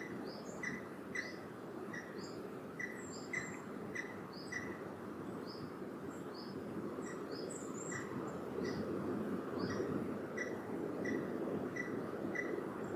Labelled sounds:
Grey-headed Woodpecker (Picus canus)